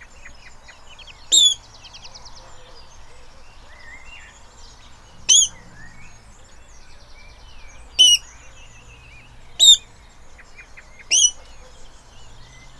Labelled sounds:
Water Rail (Rallus aquaticus)
- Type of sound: alarm call